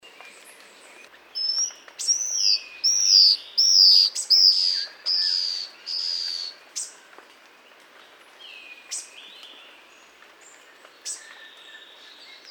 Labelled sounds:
Scaled Antbird (Drymophila squamata)
- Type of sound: song
- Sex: male
- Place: Parque do Zizo, Sao Paulo state, Brazil
- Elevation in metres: 700
- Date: 2006-11-10 05:30
- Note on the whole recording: Humid forest with bamboo